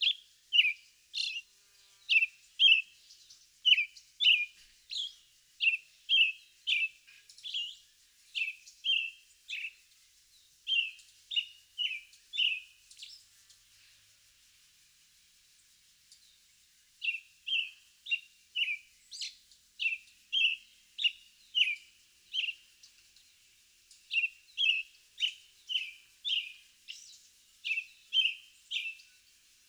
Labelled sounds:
American Robin (Turdus migratorius)
- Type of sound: song